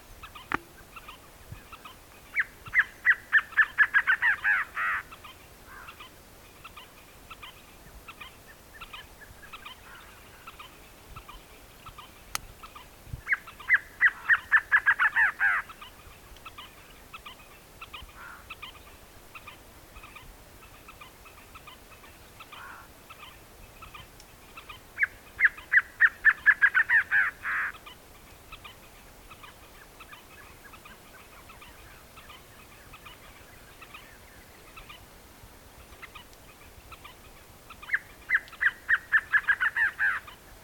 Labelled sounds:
Silvery-cheeked Antshrike (Sakesphorus cristatus)
- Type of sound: song